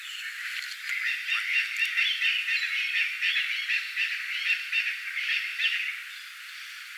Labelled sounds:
Scaly Spurfowl (Pternistis squamatus)
- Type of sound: call
- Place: Kirinyaga County, Kenya
- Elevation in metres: 2100
- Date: 2022-04-16 05:30